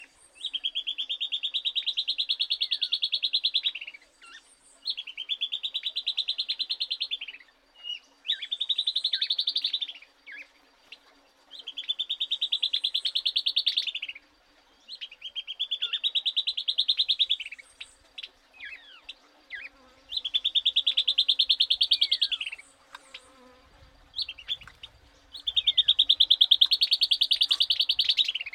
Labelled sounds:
Silvered Antbird (Sclateria naevia)
- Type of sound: subsong
- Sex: male
- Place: road to Piso Firme, San Ignacio, José Miguel de Velasco, Santa Cruz Department, Bolivia
- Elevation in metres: 220
- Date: 2021-05-08 09:56
- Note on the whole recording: bridge over small stream in tierra firme tall forest. Bird agitated by playback of its own sound